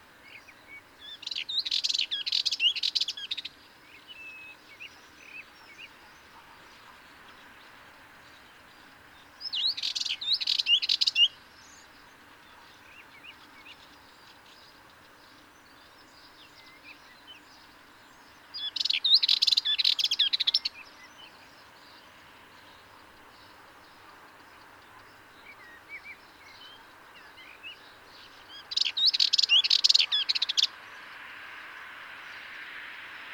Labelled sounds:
Sardinian Warbler (Curruca melanocephala)
- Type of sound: song